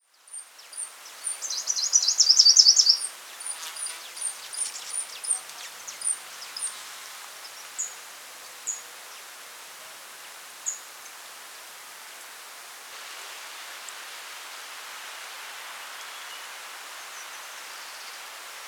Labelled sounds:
Buff-barred Warbler (Phylloscopus pulcher)
- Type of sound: call, song
- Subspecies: pulcher
- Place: Lalitpur (near Godawari), Bagmati, Central Development Region, Nepal
- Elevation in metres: 2675
- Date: 2023-03-26 13:44